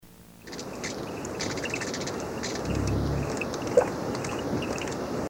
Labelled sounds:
Neblina Metaltail (Metallura odomae)
- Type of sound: call
- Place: Zamora-Chinchipe: e-slope Cerro Toledo, Ecuador
- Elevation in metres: 3120
- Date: 1996-02-23